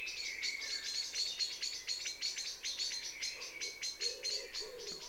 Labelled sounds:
Common Blackbird (Turdus merula)
- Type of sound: alarm call
- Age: adult
- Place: Bernissart, Hainaut, Wallonie, Belgium
- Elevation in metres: 30
- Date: 2020-05-21 21:30